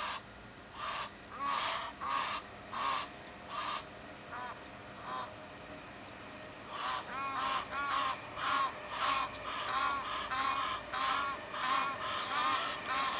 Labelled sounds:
Egyptian Goose (Alopochen aegyptiaca)
- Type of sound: call